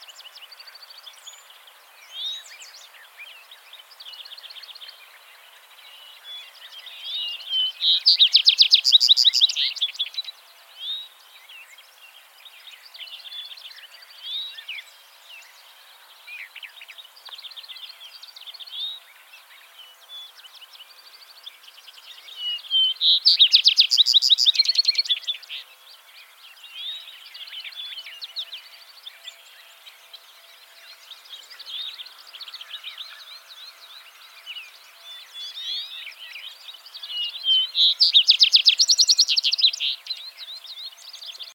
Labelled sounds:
Vesper Sparrow (Pooecetes gramineus)
- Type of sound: song